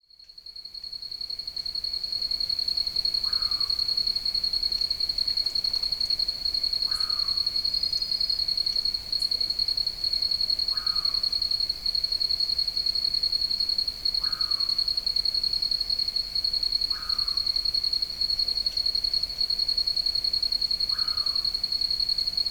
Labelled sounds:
Ocellated Poorwill (Nyctiphrynus ocellatus)
- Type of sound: song
- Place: Brasilia, Federal District, Brazil
- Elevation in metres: 950
- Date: 2023-09-11 19:43
- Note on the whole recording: Cerrado, mata seca, com muitos insetos